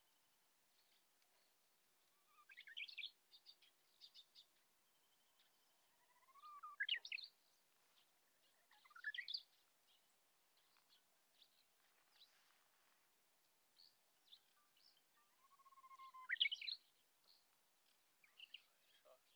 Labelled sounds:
Manchurian Bush Warbler (Horornis canturians)
- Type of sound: song